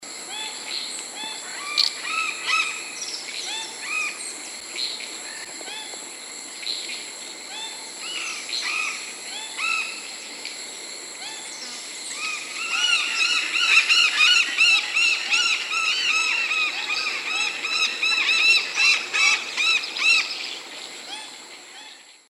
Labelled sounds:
Red-bellied Macaw (Orthopsittaca manilatus)
- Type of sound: flight call
- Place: Boa Vista, Roraima. Road to Bonfim., Brazil
- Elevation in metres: 75
- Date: 2001-07-11
- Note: Pond on edge of forest remnant. Three birds arriving at a dead mauritia palm in the water